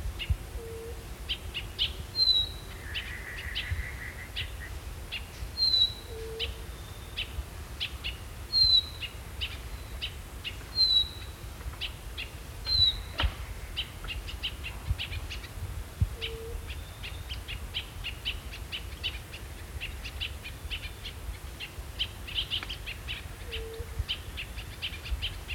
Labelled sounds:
Blue-naped Chlorophonia (Chlorophonia cyanea)